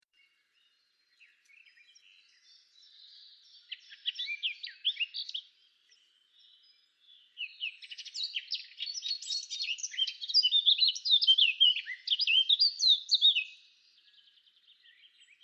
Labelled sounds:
Eurasian Blackcap (Sylvia atricapilla)
- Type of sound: song
- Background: (Achtergrond: Koolmees)
- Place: Heidebos, Moerbeke, Oost-Vlaanderen, Belgium
- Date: 2007-05-01 07:50